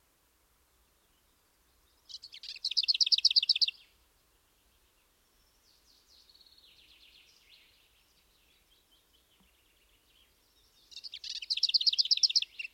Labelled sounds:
Lesser Whitethroat (Curruca curruca)
- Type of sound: song